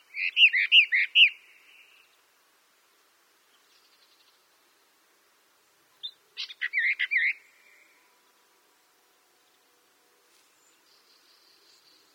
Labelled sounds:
Western Orphean Warbler (Curruca hortensis)
- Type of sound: song